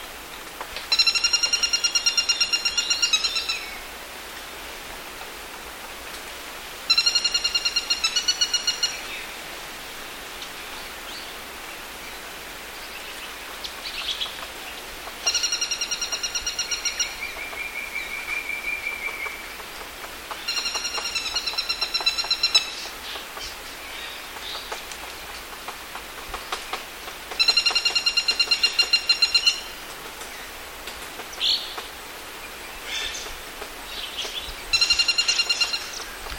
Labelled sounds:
Greater Flameback (Chrysocolaptes guttacristatus)
- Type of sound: call